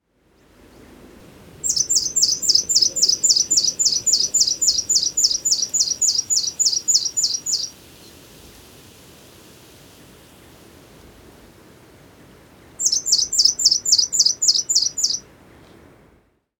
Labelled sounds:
Spotted Scrubwren (Sericornis maculatus)
- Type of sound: song
- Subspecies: maculatus
- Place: Arpenteur Nature Reserve, Cheynes Beach, Western Australia, Australia
- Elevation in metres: 30
- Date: 2017-07-27 07:30